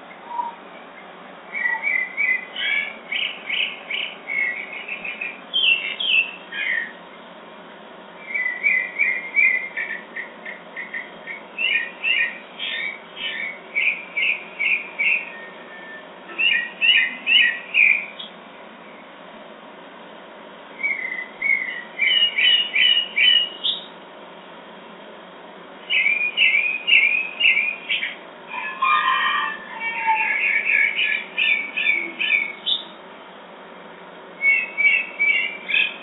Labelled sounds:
Pale-breasted Thrush (Turdus leucomelas)
- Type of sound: song